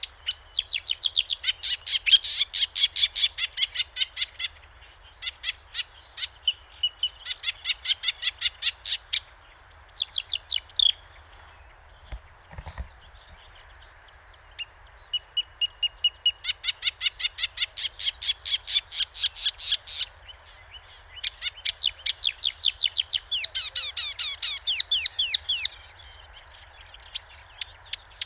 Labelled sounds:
Marsh Warbler (Acrocephalus palustris)
- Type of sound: song